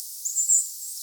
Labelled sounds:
White-throated Sparrow (Zonotrichia albicollis)
- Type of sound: flight call
- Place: Ernest Oros Nature Preserve, Avenel, New Jersey, United States
- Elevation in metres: 0
- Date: 2022-01-03 07:30